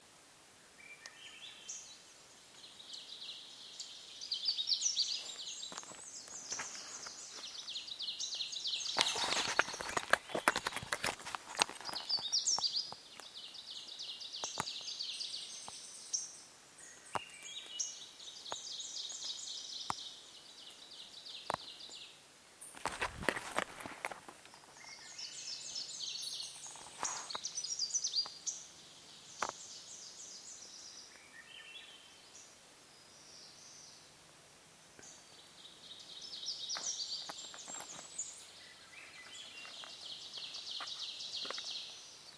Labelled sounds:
Swainson's Thrush (Catharus ustulatus)
- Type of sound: song
- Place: Algonquin Highlands, Haliburton County, Ontario, Canada
- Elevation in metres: 380
- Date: 2015-05-16 07:00